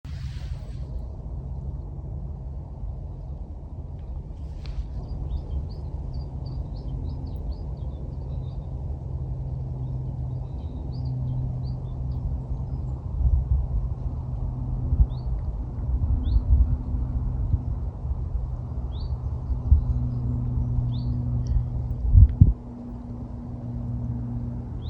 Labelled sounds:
Common Chiffchaff (Phylloscopus collybita)
- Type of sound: song
- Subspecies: tristis
- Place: Titchfield Haven, Hampshire, England, United Kingdom
- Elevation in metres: 0
- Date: 2021-11-23 10:30